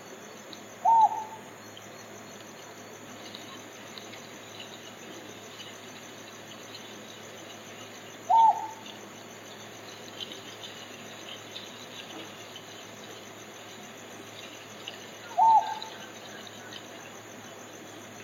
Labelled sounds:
Pemba Scops Owl (Otus pembaensis)
- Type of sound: song